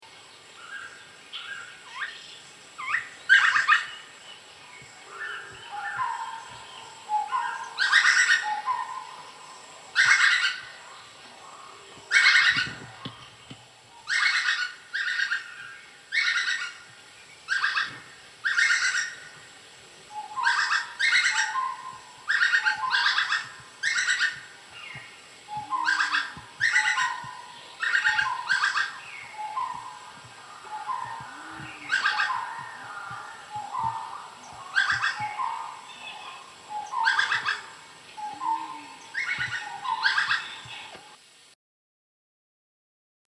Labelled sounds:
Great Slaty Woodpecker (Mulleripicus pulverulentus)
- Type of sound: song
- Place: Cat Tien National Park, Cochinchina, Vietnam
- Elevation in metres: 100